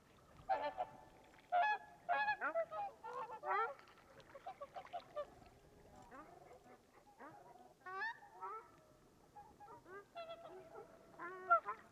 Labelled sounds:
Whooper Swan (Cygnus cygnus)
- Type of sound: song